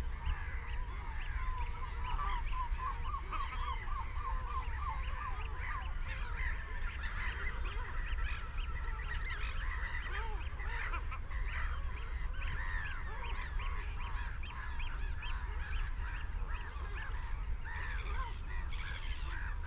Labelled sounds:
Black-headed Gull (Chroicocephalus ridibundus)